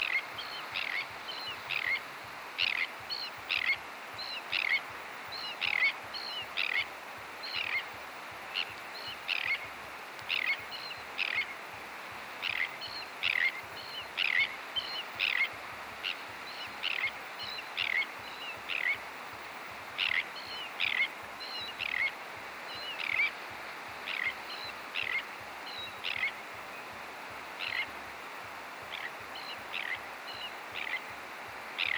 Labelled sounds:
Sandwich Tern (Thalasseus sandvicensis)